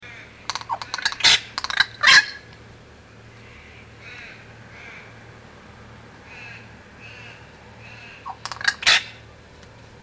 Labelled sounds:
Little Wattlebird (Anthochaera chrysoptera)
- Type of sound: song
- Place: Mornington Park/Esplanade (near Mornington), Shire of Mornington Peninsula, Victoria, Australia
- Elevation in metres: 10
- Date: 2021-03-07 09:30
- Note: A bird calling while feeding on flowers in a garden